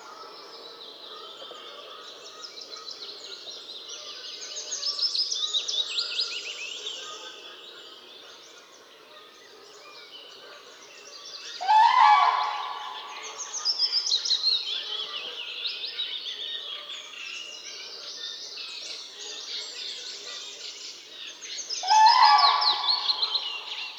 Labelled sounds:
Common Crane (Grus grus)
- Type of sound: call